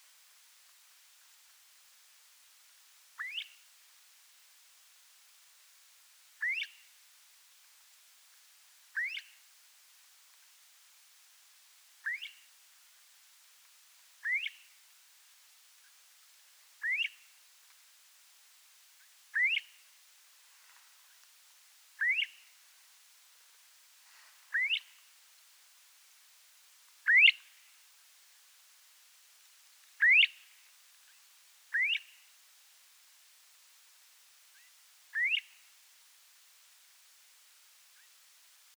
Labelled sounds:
LeConte's Thrasher (Toxostoma lecontei)
- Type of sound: call